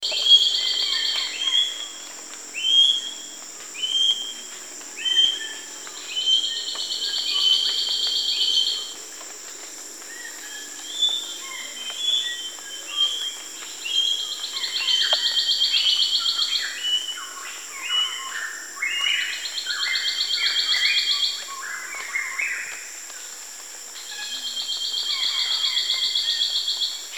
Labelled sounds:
Ochre-collared Monarch (Arses insularis)
- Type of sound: song
- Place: Nymbokrang, Indonesia
- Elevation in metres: 103
- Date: 2019-08-18 15:50